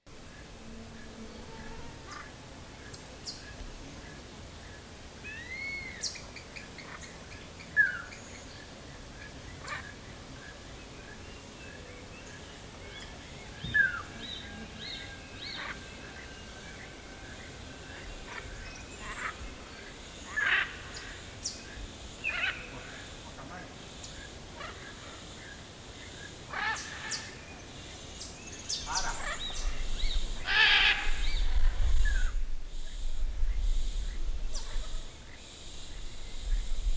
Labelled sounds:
Military Macaw (Ara militaris)
- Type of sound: song
- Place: Ecoparque Los Besotes, Valledupar, Cesar, Colombia
- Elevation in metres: 500
- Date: 2002-07-11